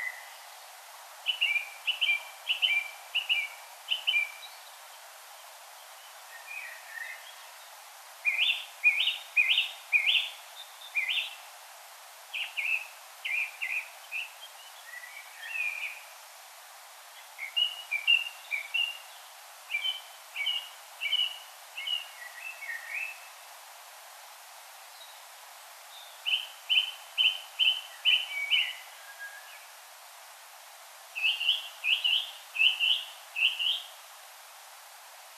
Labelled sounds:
Song Thrush (Turdus philomelos)
- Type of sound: song